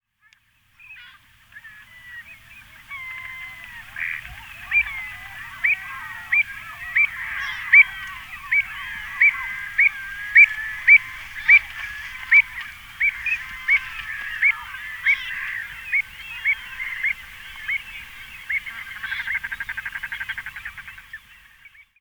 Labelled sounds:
Pied Avocet (Recurvirostra avosetta)
- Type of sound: call
- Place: Vinderup, Holstebro Municipality, Central Denmark Region, Denmark
- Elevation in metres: 0
- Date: 2024-03-25 12:39